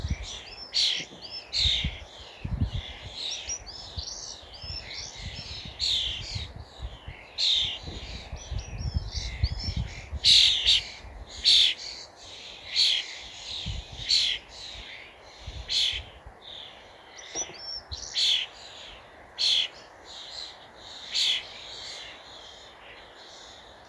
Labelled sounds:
Common Starling (Sturnus vulgaris)
- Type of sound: call
- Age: adult, juvenile
- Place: Hagenbroek, Lier, Flanders, Belgium
- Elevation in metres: 10
- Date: 2019-06-15